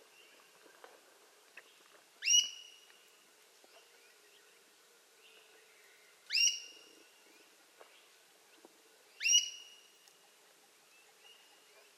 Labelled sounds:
Nutting's Flycatcher (Myiarchus nuttingi)